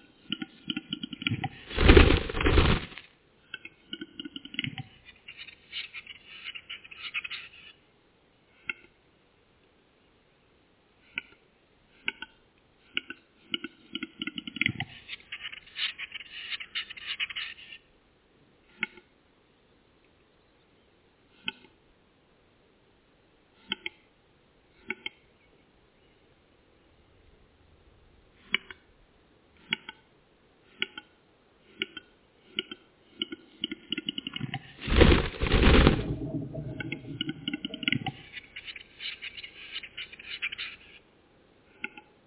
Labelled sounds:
Western Capercaillie (Tetrao urogallus)
- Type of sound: song